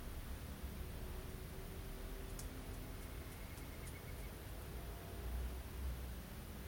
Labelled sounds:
Eurasian Whimbrel (Numenius phaeopus)
- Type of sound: flight call
- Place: Arnhem, Arnhem, Gelderland, Netherlands
- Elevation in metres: 10
- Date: 2015-07-10 03:30